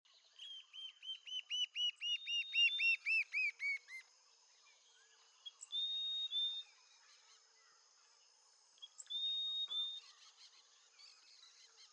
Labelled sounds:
Narrow-billed Woodcreeper (Lepidocolaptes angustirostris)
- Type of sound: call, song
- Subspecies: bivittatus
- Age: adult
- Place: Laney Rickman Nature Reserve, Beni Department, Bolivia
- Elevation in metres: 150
- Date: 2021-11-09 06:12
- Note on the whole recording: multiple birds singing; interval shortened at 2:31; shortened at 2:36 from 0739 hours; includes some short song/long calls